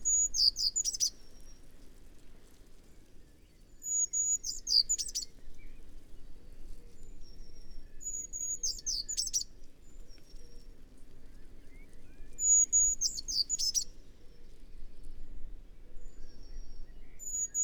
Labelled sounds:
Eurasian Blue Tit (Cyanistes caeruleus)
- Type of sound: call